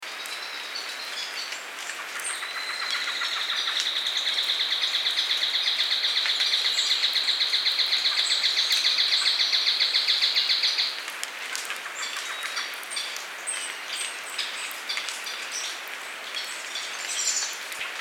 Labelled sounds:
Silvery-fronted Tapaculo (Scytalopus argentifrons)
- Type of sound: song
- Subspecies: argentifrons
- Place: Tapanti National Park, Provincia de Cartago, Costa Rica
- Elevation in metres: 1500
- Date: 2016-12-06 06:45